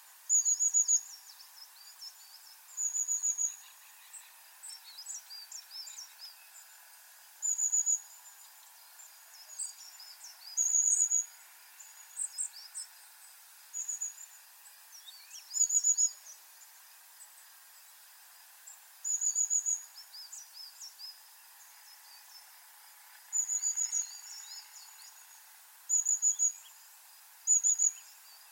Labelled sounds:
Long-tailed Tit (Aegithalos caudatus)
- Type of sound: call, flock
- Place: Sete Fontes, São Victor (near Braga) Braga, Portugal
- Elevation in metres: 220
- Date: 2022-05-31 11:10